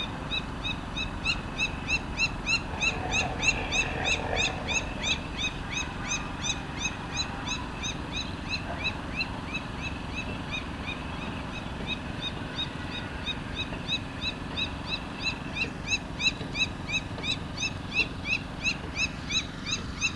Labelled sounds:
African Wattled Lapwing (Vanellus senegallus)
- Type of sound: call, flight call
- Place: Jabi Lake, Abuja, Federal Capital Territory, Nigeria
- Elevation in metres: 440
- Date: 2020-12-09 15:00